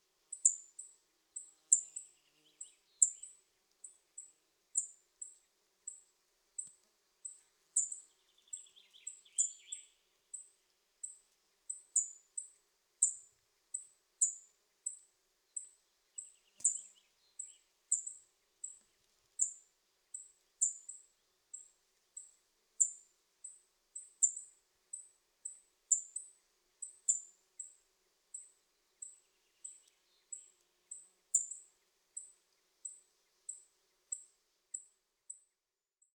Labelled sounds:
Rustic Bunting (Emberiza rustica)